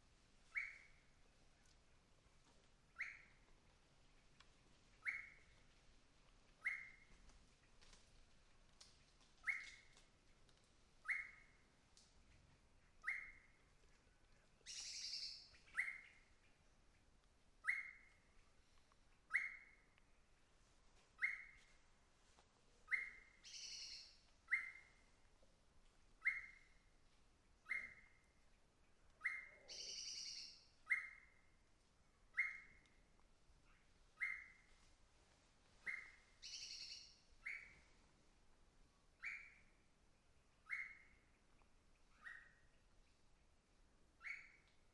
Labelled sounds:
Short-tailed Antthrush (Chamaeza campanisona)
- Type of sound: call